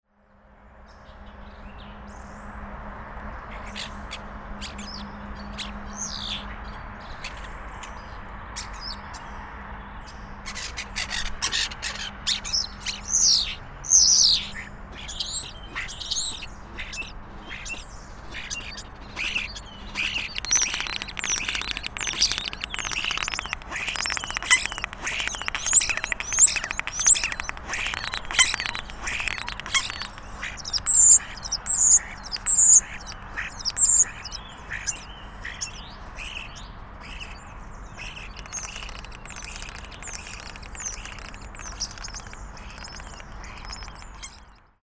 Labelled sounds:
Common Starling (Sturnus vulgaris)
- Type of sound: song
- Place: Zwierzyniecki Forest Nature Reserve, Białystok, Podlaskie Voivodeship, Poland
- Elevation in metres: 170
- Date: 2020-04-04 07:00
- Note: Recorded with Wildlife Acousitcs SM4 Habitat: urban forest